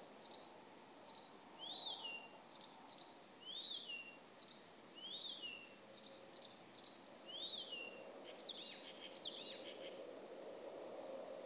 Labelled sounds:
Blyth's Reed Warbler (Acrocephalus dumetorum)
- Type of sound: song